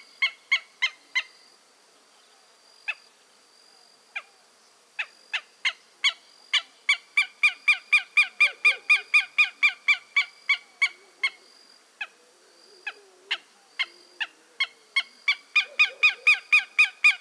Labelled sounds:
Southern Lapwing (Vanellus chilensis)
- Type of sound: call